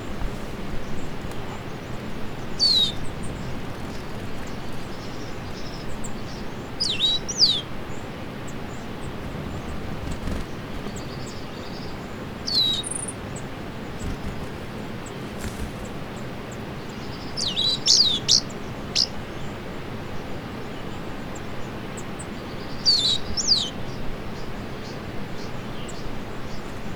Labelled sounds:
Golden-collared Tanager (Iridosornis jelskii)
- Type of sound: song